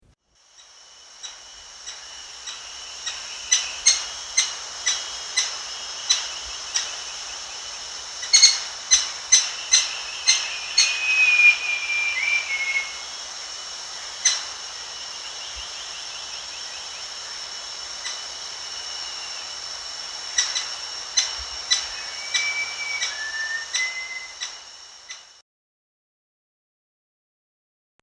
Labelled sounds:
Maroon Woodpecker (Blythipicus rubiginosus)
- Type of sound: call
- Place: Danum Valley, Sabah, Borneo, Malaysia
- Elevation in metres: 240